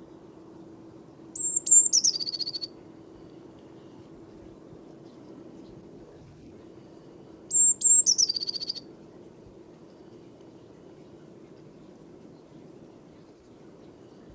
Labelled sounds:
Eurasian Blue Tit (Cyanistes caeruleus)
- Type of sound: song